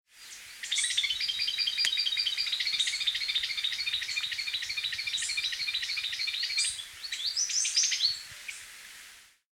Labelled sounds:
Scarlet-bellied Mountain Tanager (Anisognathus igniventris)
- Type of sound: song
- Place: Onzaga road near Soata, Boyaca, Colombia
- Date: 2010-01-07 07:00